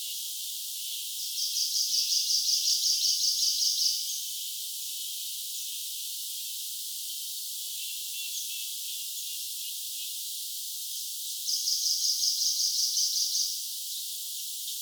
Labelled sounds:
Chapin's Apalis (Apalis chapini)